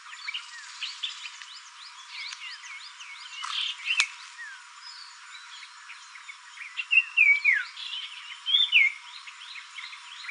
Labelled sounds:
Common Iora (Aegithina tiphia)
- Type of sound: call